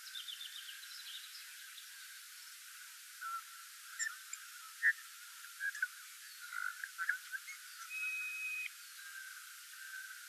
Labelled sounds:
Eurasian Bullfinch (Pyrrhula pyrrhula)